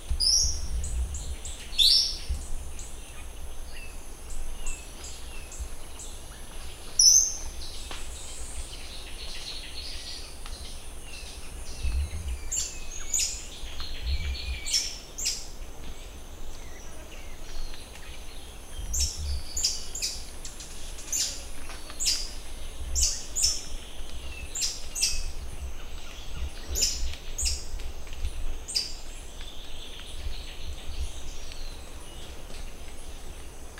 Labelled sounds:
Bernier's Vanga (Oriolia bernieri)
- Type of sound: call